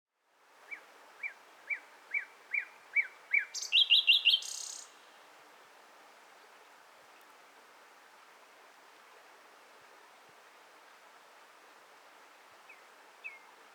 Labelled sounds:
Common Nightingale (Luscinia megarhynchos)
- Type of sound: song
- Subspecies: africana
- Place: Darkesh, Maneh Va Samalqan, North Khorasan Province, Iran
- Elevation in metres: 1100
- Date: 2022-04-28 15:30